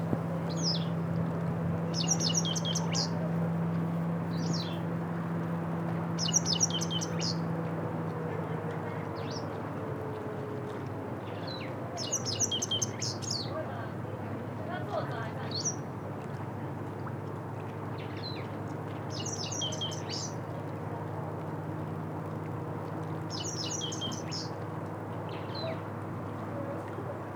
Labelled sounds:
Japanese Wagtail (Motacilla grandis)
- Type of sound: song
- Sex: male
- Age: adult
- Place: Nikko, Tochigi, Japan
- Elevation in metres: 1200
- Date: 2023-10-25 07:30